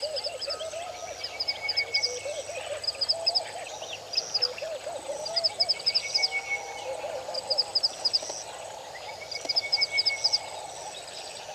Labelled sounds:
Orange-breasted Bushshrike (Chlorophoneus sulfureopectus)
- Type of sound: call
- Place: Zaagkuildrift road to Kgomo-Kgomo, Gauteng, South Africa
- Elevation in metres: 1000
- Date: 2021-02-25 07:30
- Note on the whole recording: Cow bells ringing in background